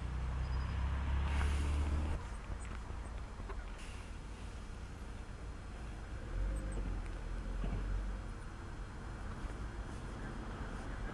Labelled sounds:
Goldcrest (Regulus regulus)
- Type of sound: call